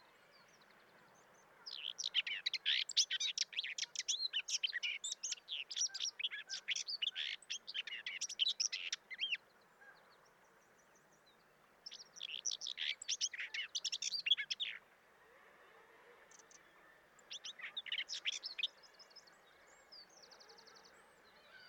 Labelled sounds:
Common Whitethroat (Curruca communis)